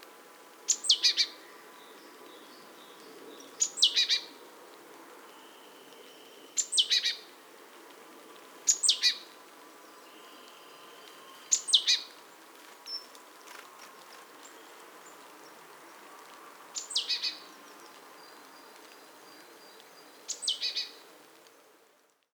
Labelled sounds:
Great Tit (Parus major)
- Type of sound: alarm call